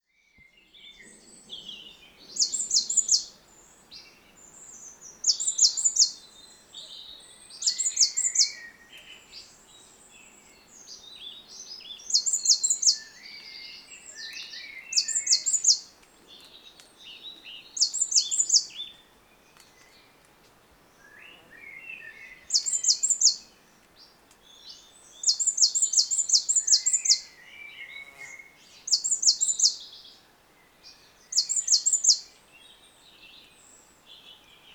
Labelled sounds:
Coal Tit (Periparus ater)
- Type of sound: call, song
- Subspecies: ledouci
- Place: Ain Draham, Jendouba, Tunisia
- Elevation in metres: 650
- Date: 2015-05-13 18:30